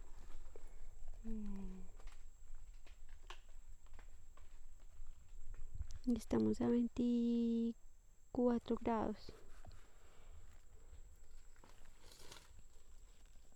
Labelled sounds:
Black-tipped Cotinga (Carpodectes hopkei)
- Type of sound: call